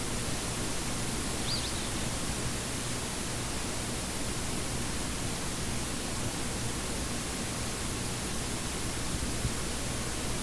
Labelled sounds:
Caribbean Elaenia (Elaenia martinica)
- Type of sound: call, song
- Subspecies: riisii
- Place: Guanica Forest, Puerto Rico
- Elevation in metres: 20
- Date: 1994-04-27